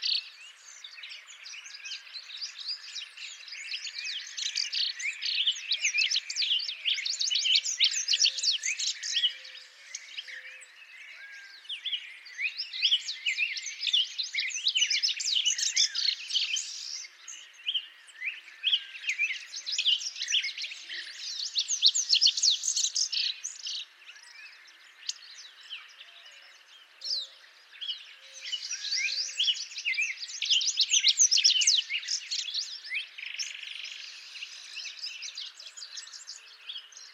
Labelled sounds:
Lazuli Bunting (Passerina amoena)